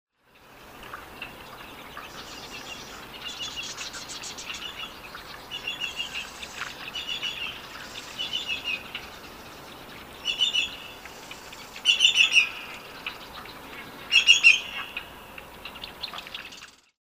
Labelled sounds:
Greater Yellowlegs (Tringa melanoleuca)
- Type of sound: flight call
- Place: north end of Garst Rd, Calipatria, Imperial County, California, United States
- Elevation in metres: -70
- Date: 2018-01-30 12:00